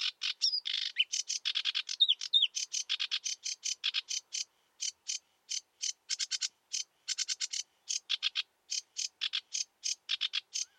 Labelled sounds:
Sedge Warbler (Acrocephalus schoenobaenus)
- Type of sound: song